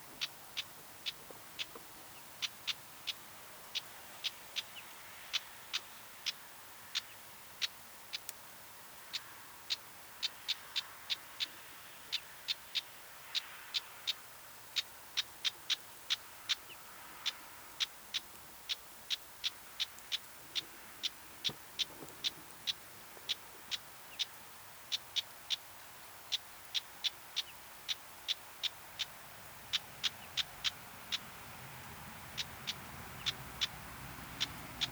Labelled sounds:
Booted Warbler (Iduna caligata)